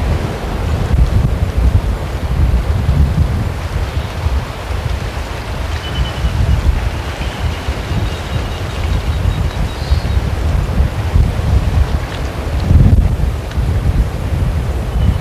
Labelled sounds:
Wandering Tattler (Tringa incana)
- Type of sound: song